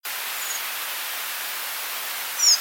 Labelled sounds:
Common Blackbird (Turdus merula)
- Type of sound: flight call
- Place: Dąbkowice, Western Pomerania, Poland
- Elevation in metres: 0
- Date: 2016-10-31 00:00